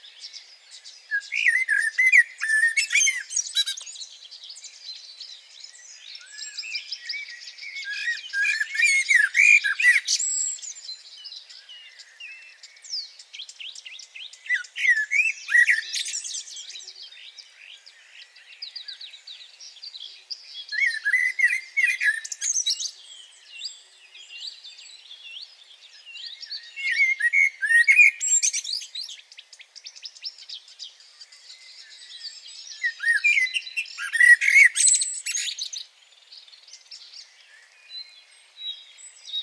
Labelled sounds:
Common Blackbird (Turdus merula)
- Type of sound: song